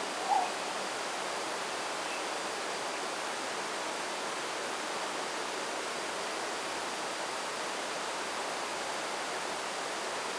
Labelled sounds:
Tawny Owl (Strix aluco)
- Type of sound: song